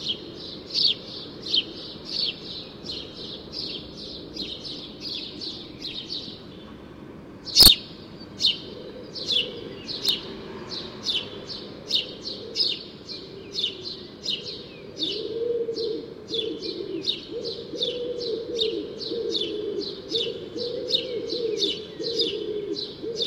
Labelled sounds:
House Sparrow (Passer domesticus)
- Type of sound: call